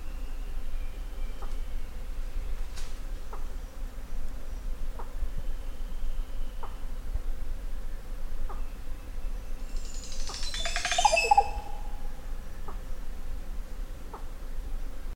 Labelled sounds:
Olive Oropendola (Psarocolius bifasciatus)
- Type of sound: song